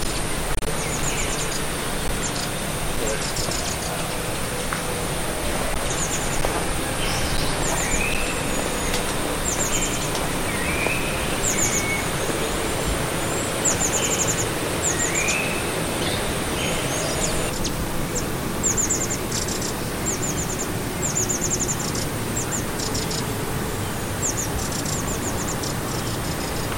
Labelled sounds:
Pygmy Bushtit (Aegithalos exilis)
- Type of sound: call, song
- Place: Cibodas Botanical Gardens, Java, Indonesia
- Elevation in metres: 1100
- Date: 2014-10-02 09:30